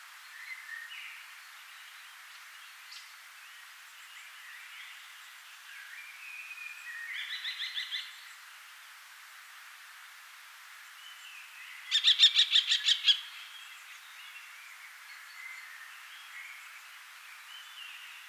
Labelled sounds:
Common Kestrel (Falco tinnunculus)